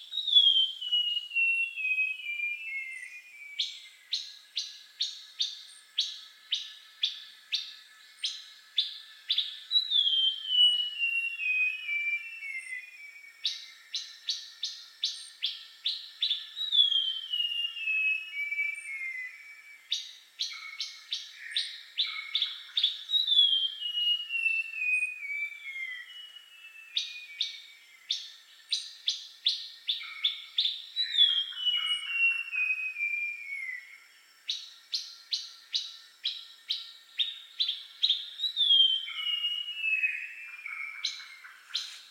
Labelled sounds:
Moustached Babbler (Malacopteron magnirostre)
- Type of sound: song